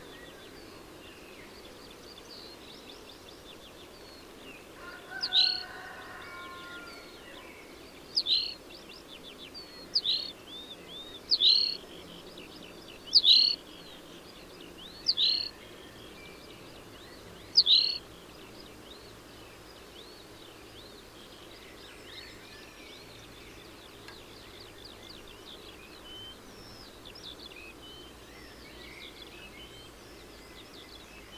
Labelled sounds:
Tawny Pipit (Anthus campestris)